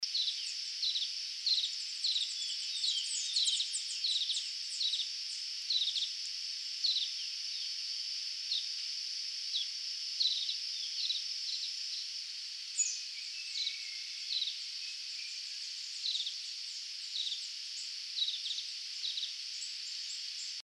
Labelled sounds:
Everett's White-eye (Zosterops everetti)
- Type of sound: call
- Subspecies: everetti
- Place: Nug-As Forest, Alcoy, Cebu, Central Visayas, Philippines
- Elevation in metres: 750
- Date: 2020-02-29 09:03